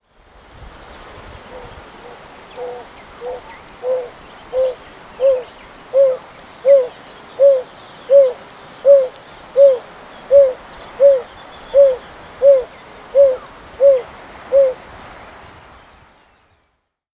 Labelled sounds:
Narina Trogon (Apaloderma narina)
- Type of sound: call
- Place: Port Alfred, Eastern Cape, South Africa
- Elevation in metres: 0
- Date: 2017-10-03 11:58
- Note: Male calling from coastal dune bush